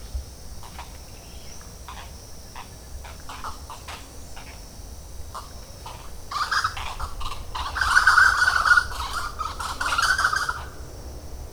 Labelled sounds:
Greater Ani (Crotophaga major)
- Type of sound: song
- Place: Rio João Mendes, Niterói, Rio de Janeiro, Brazil
- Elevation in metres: 0
- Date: 2021-04-08 08:15